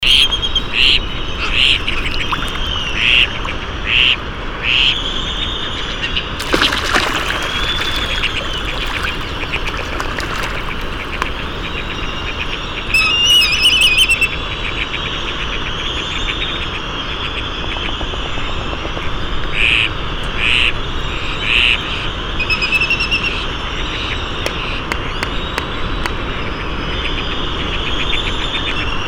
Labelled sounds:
Laysan Duck (Anas laysanensis)
- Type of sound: call
- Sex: female, male
- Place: Sand Island Midway Atoll, United States
- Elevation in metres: 10
- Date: 2012-03-18 11:25
- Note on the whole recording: Laysan duck soundscape ... parabolic ... rather swamped by the surroundings etc ... windblast